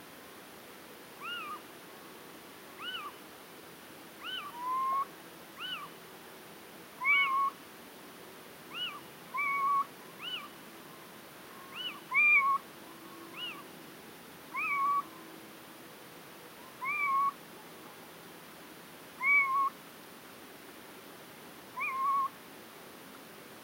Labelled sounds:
Little Owl (Athene noctua)
- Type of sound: call